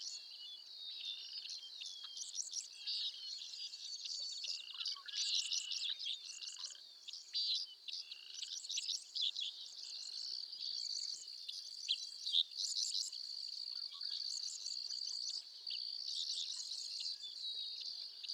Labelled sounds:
Dickcissel (Spiza americana)
- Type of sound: dawn song